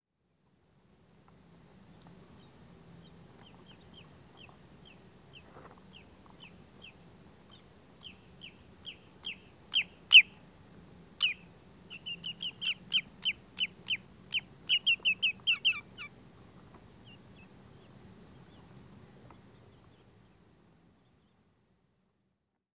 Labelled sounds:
Common Greenshank (Tringa nebularia)
- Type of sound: alarm call, call, flight call
- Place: Jiuduansha Wetland National Nature Reserve, Shanghai, China
- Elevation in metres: 0
- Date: 2023-09-07 18:37